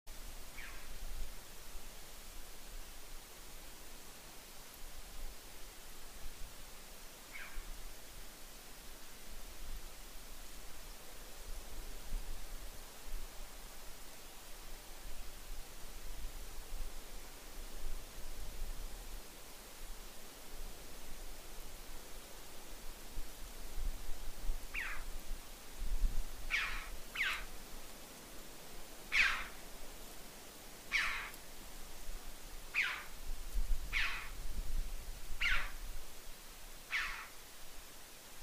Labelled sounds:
Red-billed Chough (Pyrrhocorax pyrrhocorax)
- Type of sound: call
- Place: campos de hernán perea, sierra de segura, jaén, andalucía, Spain
- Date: 2016-10-30